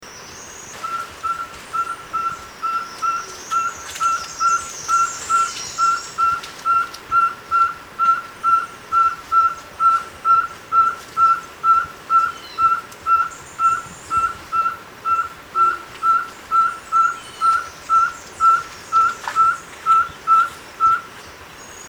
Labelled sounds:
Cloud-forest Pygmy Owl (Glaucidium nubicola)
- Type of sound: song
- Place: Ecuador Tandayapa Bird Lodge, Pichincha, Ecuador
- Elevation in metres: 1750
- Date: 2010-07-08 08:00